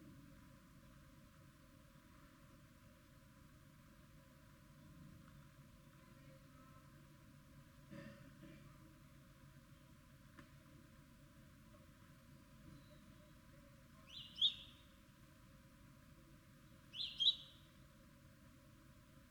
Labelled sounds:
House Sparrow (Passer domesticus)